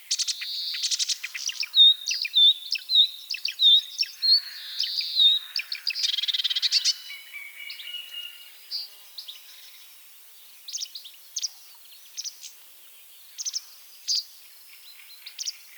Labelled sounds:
Marsh Warbler (Acrocephalus palustris)
- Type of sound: song